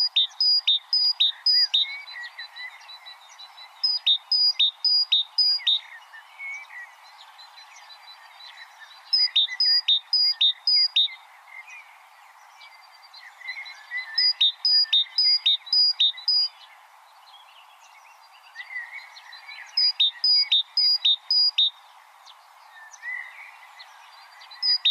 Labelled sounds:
Great Tit (Parus major)
- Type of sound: song